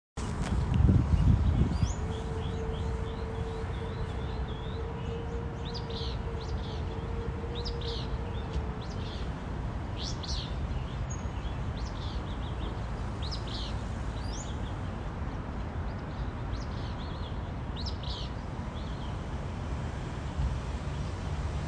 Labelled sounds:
Willow Flycatcher (Empidonax traillii)
- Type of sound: call
- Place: Golden Shore, Long Beach, Los Angeles County, California, United States
- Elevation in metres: 10
- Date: 2023-06-05 09:30
- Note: Background noise at the busy Catalina island ferry dock. Fitz-bew and Whit calls. Bird seen, possibly more than one bird. Ash-throated Flycatcher and Pacific-slope Flycatcher also present. Day was gloomy with showers in forecast